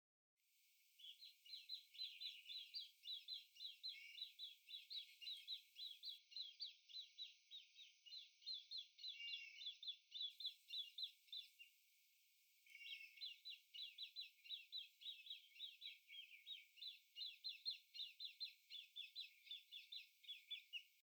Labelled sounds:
Great Crested Grebe (Podiceps cristatus)
- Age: juvenile
- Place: Herdsman Lake, City of Stirling, Western Australia, Australia
- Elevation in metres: 10
- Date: 2020-12-22 16:00
- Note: Recording not modified significantly, apart from some removal of background noise (i.e. wind). One juvenile calling, perhaps begging, to the parent bird. Weather very clear (cloud cover 0%) and warm